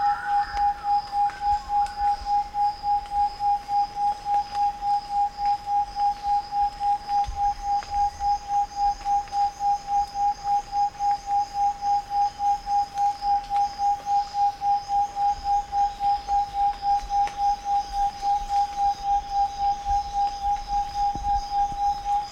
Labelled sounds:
Piping Bellbird (Ornorectes cristatus)
- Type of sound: song